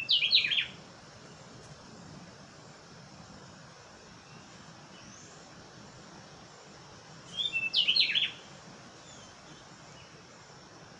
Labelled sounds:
Rufous-breasted Wren (Pheugopedius rutilus)
- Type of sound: song